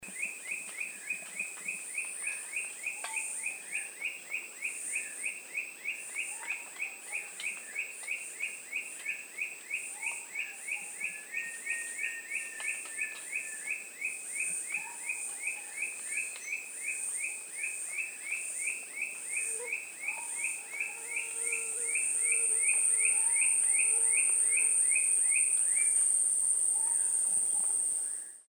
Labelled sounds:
Black-breasted Puffbird (Notharchus pectoralis)
- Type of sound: song
- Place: El Valle-Utría National Park Trail, Colombia
- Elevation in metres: 30
- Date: 2017-01-29 09:48
- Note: First part of the song missing. Habitat: secondary forest